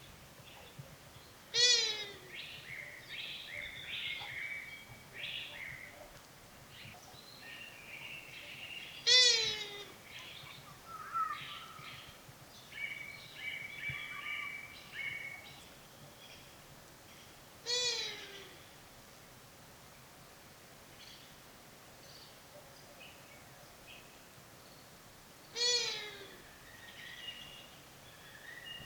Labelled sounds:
Long-eared Owl (Asio otus)
- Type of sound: song
- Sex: female
- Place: Chassey, Côte-d'Or, Bourgogne-Franche-Comté, France
- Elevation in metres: 340
- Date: 2021-03-27 21:15